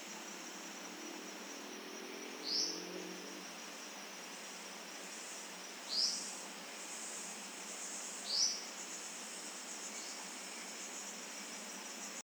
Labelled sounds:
Yellow-olive Flatbill (Tolmomyias sulphurescens)
- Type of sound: song